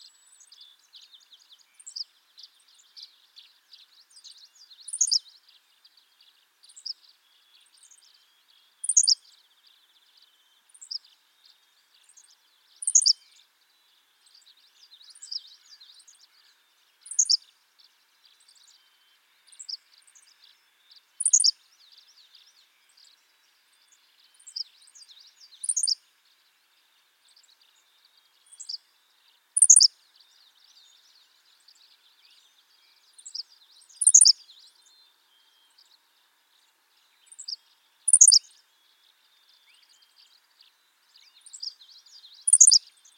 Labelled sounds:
Henslow's Sparrow (Centronyx henslowii)
- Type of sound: song